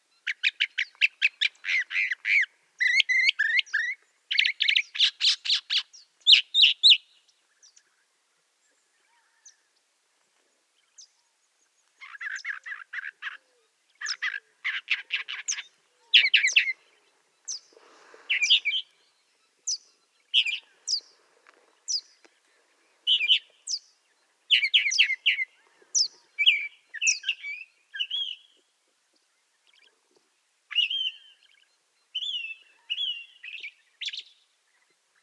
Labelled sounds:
Northern Mockingbird (Mimus polyglottos)
- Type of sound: song